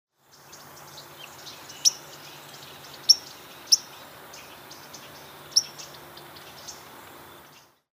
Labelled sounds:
White-crowned Sparrow (Zonotrichia leucophrys)
- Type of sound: call
- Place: Navajo Canyon Open Space Preserve, San Diego, San Diego County, California, United States
- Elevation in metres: 60
- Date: 2017-01-08 08:54